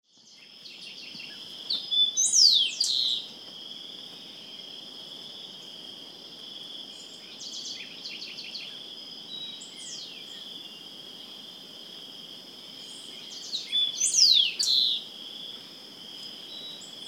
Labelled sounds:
Rufous-collared Sparrow (Zonotrichia capensis)
- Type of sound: song
- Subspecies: costaricensis
- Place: Mirador - Zumba, Zamora Chinchipe, Ecuador
- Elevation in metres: 1800
- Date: 2016-02-16 07:30